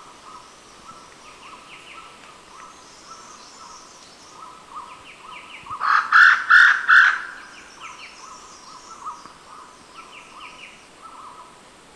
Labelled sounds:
Grey Peacock-Pheasant (Polyplectron bicalcaratum)
- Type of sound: call